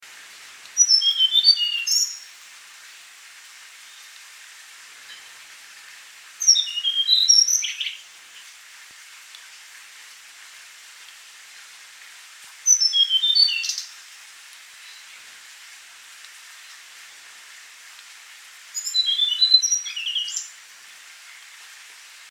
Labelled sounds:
Tickell's Blue Flycatcher (Cyornis tickelliae)
- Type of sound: song
- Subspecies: jerdoni
- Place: Sinharaja NP, Ratnapura, Sri Lanka
- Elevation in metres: 500
- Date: 2014-12-14